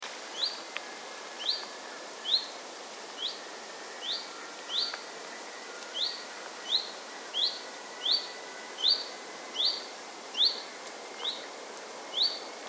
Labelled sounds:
Common Chiffchaff (Phylloscopus collybita)
- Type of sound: call
- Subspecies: collybita
- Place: Kobbeduinen, Schiermonnikoog, Netherlands
- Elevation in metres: 0
- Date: 2012-10-27 16:00